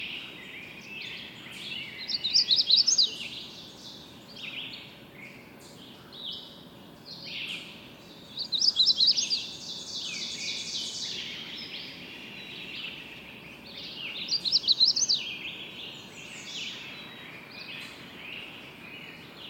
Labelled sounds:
Magnolia Warbler (Setophaga magnolia)
- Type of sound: song
- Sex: male
- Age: adult
- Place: Beaver Brook Association Old City Trailhead (near Hollis), Hillsborough County, New Hampshire, United States
- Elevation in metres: 90
- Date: 2021-05-17 05:30